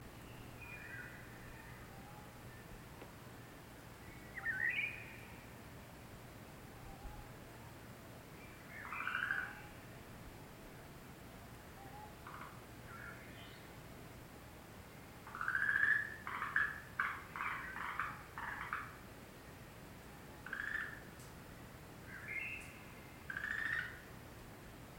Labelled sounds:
Amami Thrush (Zoothera major)
- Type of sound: song
- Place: Kinsakubaru, Amami-shi, Kagoshima-ken, Japan
- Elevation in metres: 330
- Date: 2015-03-25 05:30